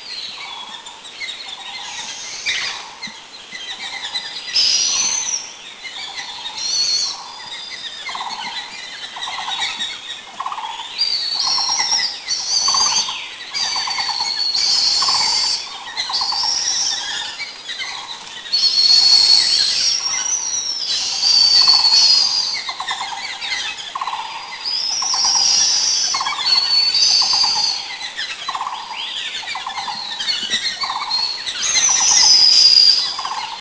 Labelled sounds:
Rufous-crowned Laughingthrush (Pterorhinus ruficeps)
- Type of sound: call